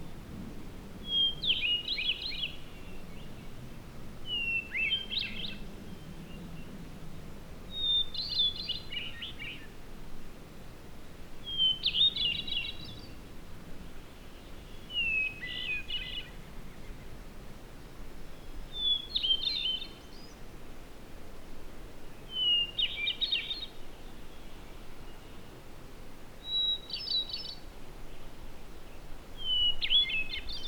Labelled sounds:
Hermit Thrush (Catharus guttatus)
- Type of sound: song
- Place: Yuba Pass, California, United States
- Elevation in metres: 2050
- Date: 2010-06-16 09:50